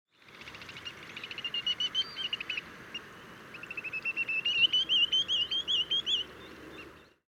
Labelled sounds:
Grey-tailed Tattler (Tringa brevipes)
- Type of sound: call
- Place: Omaha beach, Ishigaki-jima, Japan
- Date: 2015-05-25 14:30